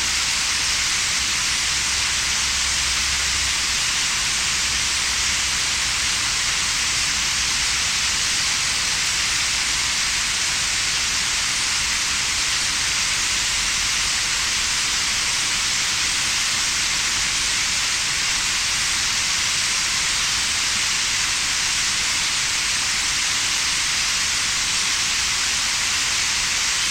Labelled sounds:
Common Starling (Sturnus vulgaris)